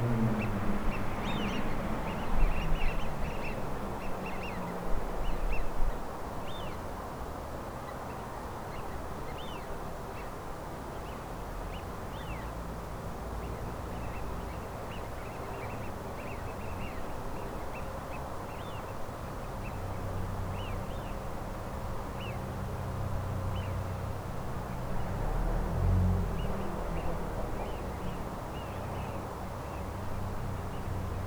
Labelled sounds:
Eurasian Wigeon (Mareca penelope)
- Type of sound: nocturnal flight call
- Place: Drachten, Smallingerland, Friesland, Netherlands
- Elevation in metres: 0
- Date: 2024-03-12 20:30
- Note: Large flock